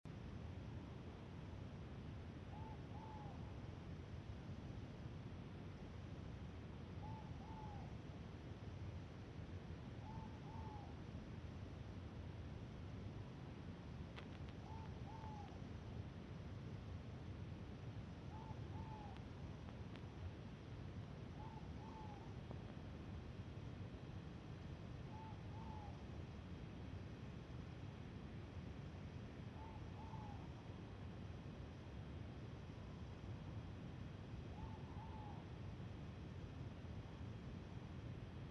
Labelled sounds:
Ivory-breasted Pitta (Pitta maxima)
- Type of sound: song
- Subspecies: morotaiensis
- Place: Morotai, km6 ne of Sidowa, North Maluku, Indonesia
- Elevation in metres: 420
- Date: 2014-09-07 11:41